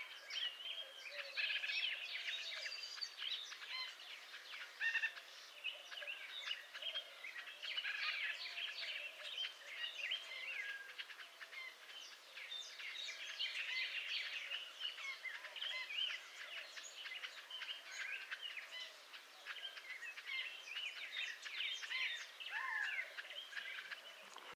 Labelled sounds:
White-breasted Nuthatch (Sitta carolinensis)